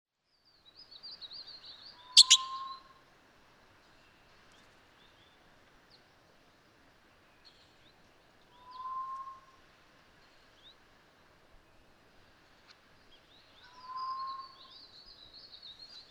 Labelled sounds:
Red-billed Blue Magpie (Urocissa erythroryncha)
- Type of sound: call
- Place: George Everest, Uttarakhand, India
- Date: 2019-04-17 10:23